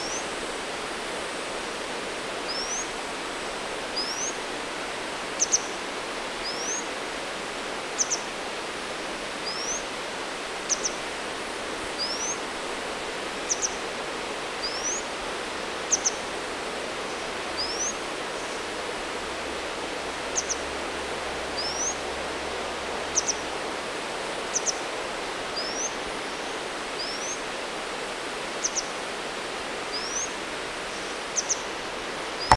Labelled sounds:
Grey Wagtail (Motacilla cinerea)
- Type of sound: call
- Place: Col de Sorba, Ghisoni, Haute-Corse, Corse, France
- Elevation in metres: 1300
- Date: 2016-07-29 12:00